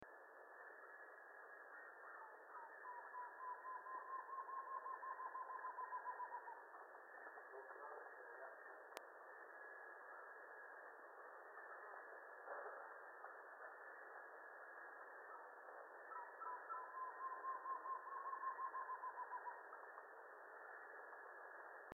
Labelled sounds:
Short-tailed Antthrush (Chamaeza campanisona)
- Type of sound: song
- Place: El canon del Rio Claro, Antioquia, Colombia
- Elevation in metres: 600
- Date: 2008-02-05 10:48
- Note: Bird not seen, i.d. not completely certain. Should not be any Chamaeza in Central Andes. Could well be, according to N. Krabbe, a new subspecies of campanisona or even a new species! I don't think I will have the means to go there again soon to get more information, please, if you're out there think of it, publish it and above all, safe it from extinction!